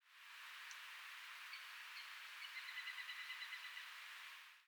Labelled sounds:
Little Grebe (Tachybaptus ruficollis)
- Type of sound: nocturnal flight call
- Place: Nävekvarn, Nyköping Municipality, Södermanlands län, Sweden
- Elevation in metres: 40
- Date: 2023-04-19 23:19